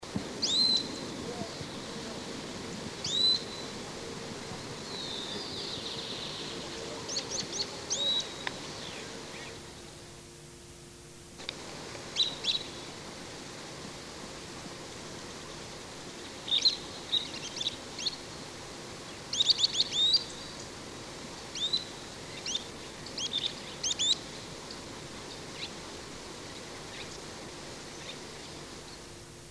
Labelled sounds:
Rock Earthcreeper (Ochetorhynchus andaecola)
- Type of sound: call, flight call
- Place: La Paz: Huni, La Paz Canyon, Bolivia
- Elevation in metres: 3800
- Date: 1984-01-14